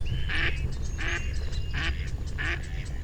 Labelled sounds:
Mexican Duck (Anas diazi)
- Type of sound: flight call
- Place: Ciénegas del Lerma, México, Mexico
- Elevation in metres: 2600
- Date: 2017-08-06 09:30